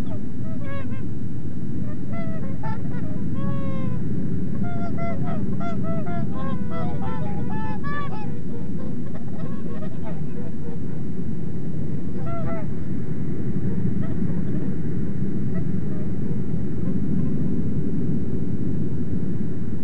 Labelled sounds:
Whooper Swan (Cygnus cygnus)
- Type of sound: nocturnal flight call